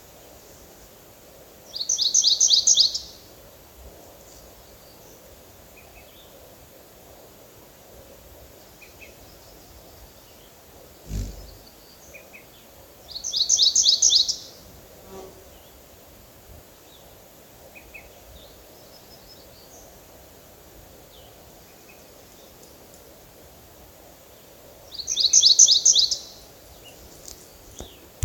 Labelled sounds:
MacGillivray's Warbler (Geothlypis tolmiei)
- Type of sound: song
- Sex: male
- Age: adult
- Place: Mt. Bolivar Trail, Coos County, Oregon, United States
- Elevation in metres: 1000
- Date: 2021-06-25 07:51